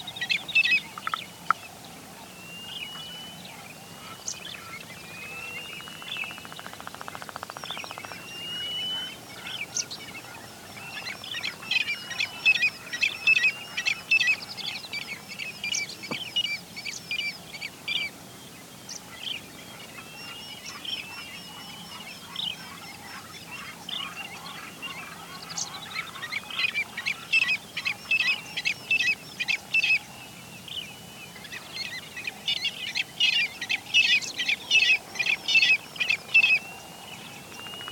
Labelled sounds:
Orange River Francolin (Scleroptila gutturalis)
- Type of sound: song